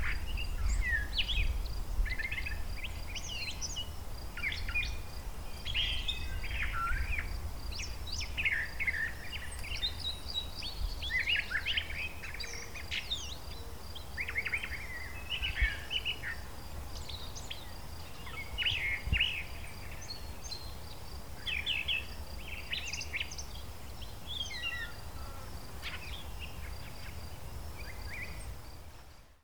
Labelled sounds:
Brown Thrasher (Toxostoma rufum)
- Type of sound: song